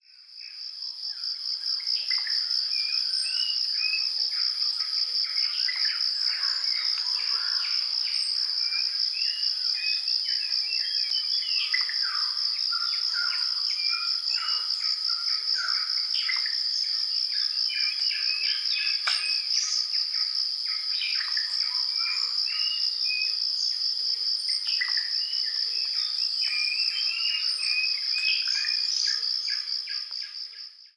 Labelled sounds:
Sumba Flycatcher (Ficedula harterti)
- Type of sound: song, subsong
- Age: adult
- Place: Km 70, Lewa-Waikabubak Hwy, Sumba, Indonesia
- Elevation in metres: 500
- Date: 2016-04-22 08:30